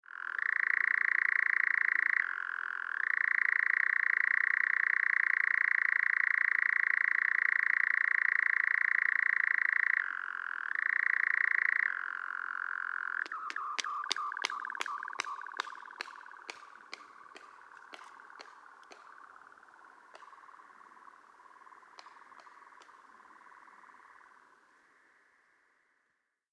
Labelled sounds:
European Nightjar (Caprimulgus europaeus)
- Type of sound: Wingbeats, song
- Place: Lagåsen breviksvägen, Tibro Västra Götalands län, Sweden
- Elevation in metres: 190
- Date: 2018-06-27 23:50